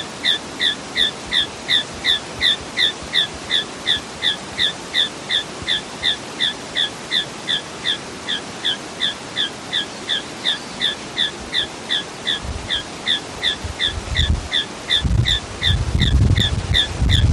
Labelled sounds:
Ancash Tapaculo (Scytalopus affinis)
- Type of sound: song